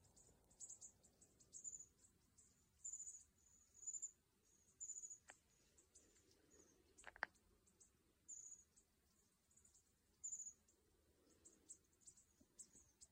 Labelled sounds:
American Bushtit (Psaltriparus minimus)
- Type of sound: call
- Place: Goshute Mountains Hawkwatch, Elko County, Nevada, United States
- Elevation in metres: 2700